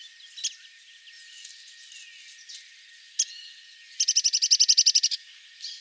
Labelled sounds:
Ladder-backed Woodpecker (Dryobates scalaris)
- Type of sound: song
- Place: Oaxaca, San Augustin Etla, terreno de Golf, Mexico
- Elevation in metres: 1700
- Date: 2020-05-23 09:30